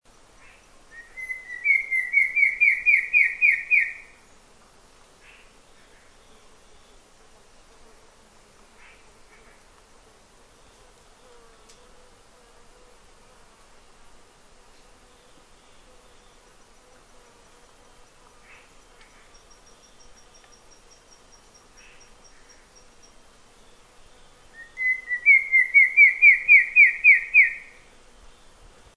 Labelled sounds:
White-browed Antpitta (Hylopezus ochroleucus)
- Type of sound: song
- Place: Araripe National Forest, Crato, Ceará State, Brazil
- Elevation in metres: 780
- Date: 2006-12-06